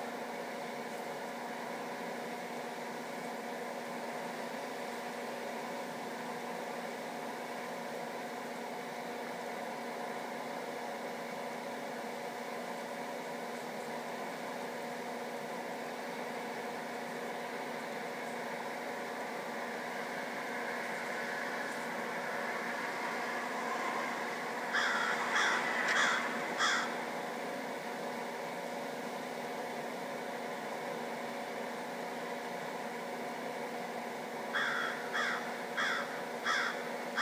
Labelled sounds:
American Crow (Corvus brachyrhynchos)
- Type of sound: call